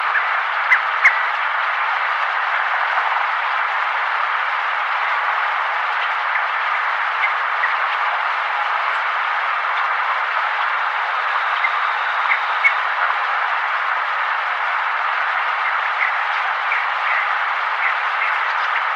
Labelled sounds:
Scaled Quail (Callipepla squamata)
- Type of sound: call
- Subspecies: hargravei
- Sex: male
- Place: Hidden Cove Petroglyph Park, Holbrook, Navajo County, Arizona, United States
- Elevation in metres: 1500
- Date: 2015-09-26 11:30
- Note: Amplification, low and high pass filters used in Audacity. Some deletions in track to remove hard clacking sounds/background noise. Covey of about 20 quail. Same individuals as XC282870 and XC282871